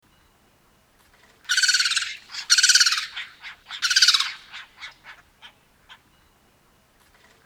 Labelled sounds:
Grey-breasted Woodpecker (Melanerpes hypopolius)
- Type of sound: call
- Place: KM 70 on highway SE of Oaxaca, Oaxaca, Mexico
- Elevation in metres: 1400
- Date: 2013-04-04 08:00
- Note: natural vocalization; calls from the same pair of birds as in XC190561, with the male giving the louder and more on-focus calls